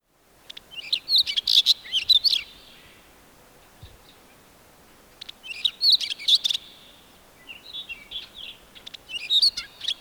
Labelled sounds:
Black Wheatear (Oenanthe leucura)
- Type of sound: song
- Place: Metlaoui, Gafsa, Tunisia
- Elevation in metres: 260
- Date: 2016-02-10 09:00
- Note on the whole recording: Same bird as XC309282